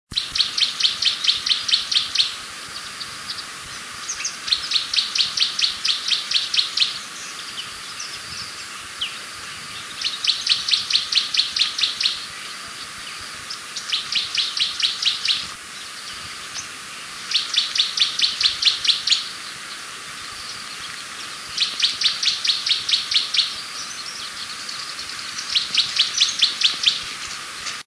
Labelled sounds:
Green-backed Camaroptera (Camaroptera brachyura)
- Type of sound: song
- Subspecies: brachyura
- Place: Kruger National Park, Ehlanzeni, Mpumalanga, South Africa
- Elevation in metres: 300